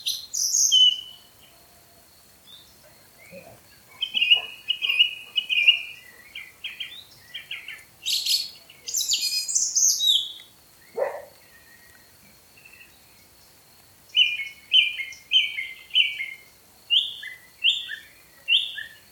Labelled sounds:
Song Thrush (Turdus philomelos)
- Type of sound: song